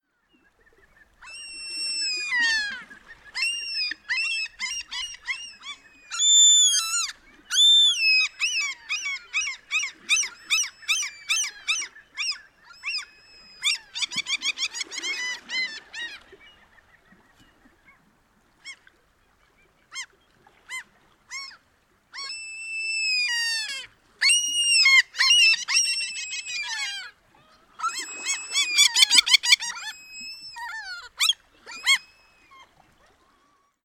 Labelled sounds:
Common Gull (Larus canus)
- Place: Lövöbådan, Västerbottens län, Sweden
- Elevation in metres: 0
- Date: 2020-05-08 06:00